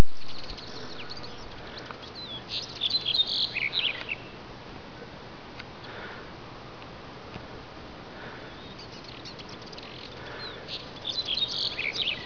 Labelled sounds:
Black-headed Bunting (Emberiza melanocephala)
- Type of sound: Song
- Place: Craco (MT), Italy
- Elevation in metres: 350
- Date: 2009-05-11 08:50